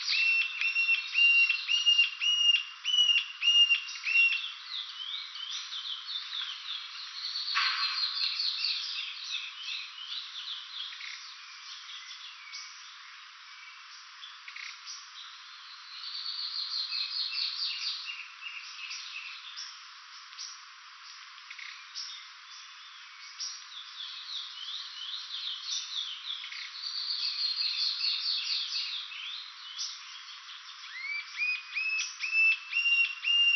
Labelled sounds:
Bluish-fronted Jacamar (Galbula cyanescens)
- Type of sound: song
- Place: Villa Carmen Research Station, Peru
- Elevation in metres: 500
- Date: 2017-11-27 07:30